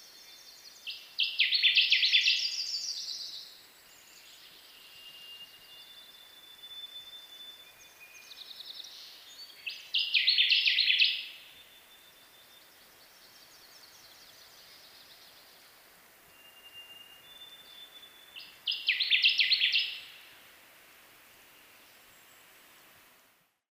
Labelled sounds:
Connecticut Warbler (Oporornis agilis)
- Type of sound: song